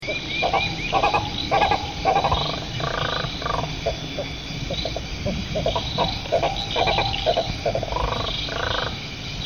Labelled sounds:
Green Ibis (Mesembrinibis cayennensis)
- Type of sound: call
- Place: Near Trinidad, along the road to Santa Cruz, Beni, Bolivia
- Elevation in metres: 125
- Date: 1997-02-20 18:55